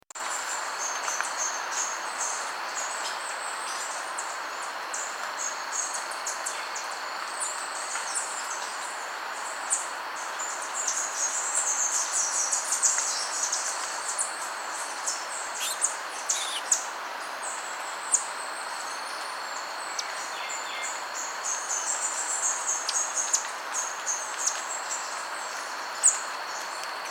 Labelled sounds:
Spotted Tanager (Ixothraupis punctata)
- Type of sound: call
- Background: (flock sounds)
- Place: Cock-of-the-Rock Lodge, San Pedro, Pilcopata Road, Dpto. Cusco, Peru
- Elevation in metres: 1400
- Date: 2018-05-23 14:30
- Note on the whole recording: Various tanagers but directional mic aimed at Spotted Tanager of which at least three in the flock. Somewhat limited value in this recording therefore because for no single note I am 100% confident it is ST. The three individuals were actively calling though